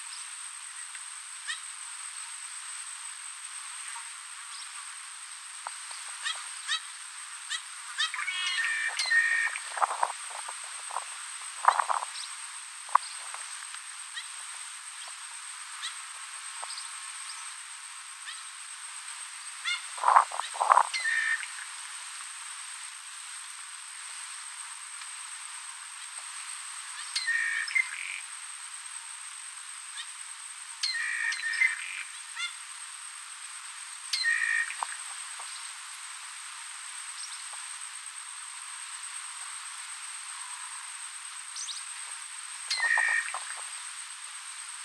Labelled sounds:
Mosque Swallow (Cecropis senegalensis)
- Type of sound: call
- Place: Awelani Lodge, Limpopo, South Africa
- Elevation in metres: 400
- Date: 2017-08-07 16:30